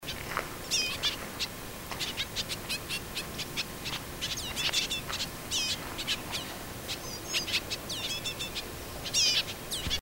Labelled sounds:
Black-headed Siskin (Spinus notatus)
- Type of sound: call
- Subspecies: notatus
- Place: Finca El Pilar, San Cristobal El Bajo, Sacatepequez, Guatemala
- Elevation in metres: 1700
- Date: 2013-03-04 08:30
- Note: Several birds in a large pine in the parking area